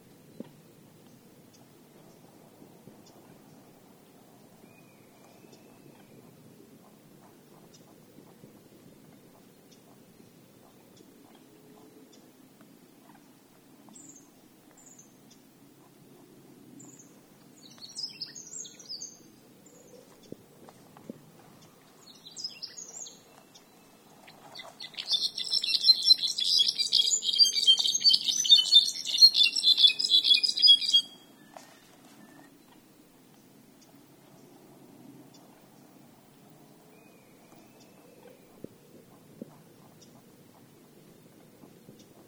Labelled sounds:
Brown-backed Solitaire (Myadestes occidentalis)
- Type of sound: song